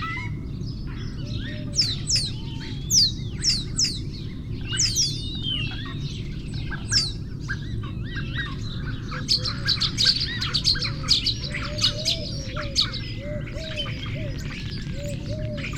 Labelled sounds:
Common Starling (Sturnus vulgaris)